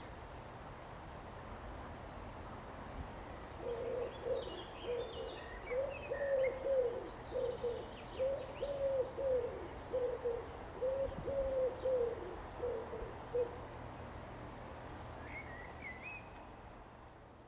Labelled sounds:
Common Wood Pigeon (Columba palumbus)
- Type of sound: song